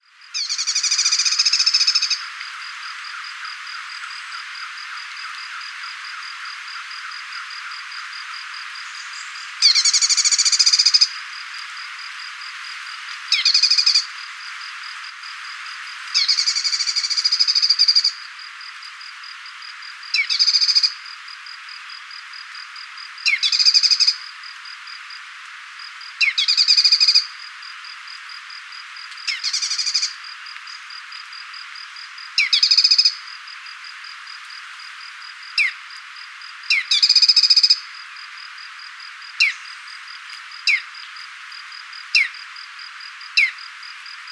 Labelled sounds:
Dark-necked Tailorbird (Orthotomus atrogularis)
- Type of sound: call, song
- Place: Ban Krang, Kaengkrachan NP, Thailand
- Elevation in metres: 320
- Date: 2014-04-04 17:30
- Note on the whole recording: Bird vocalising from low lush vegetation after late afternoon thundershower